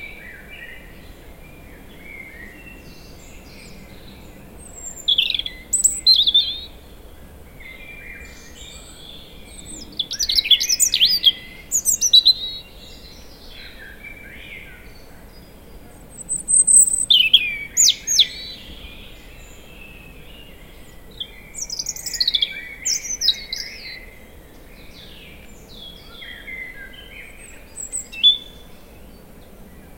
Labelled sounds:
European Robin (Erithacus rubecula)
- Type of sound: song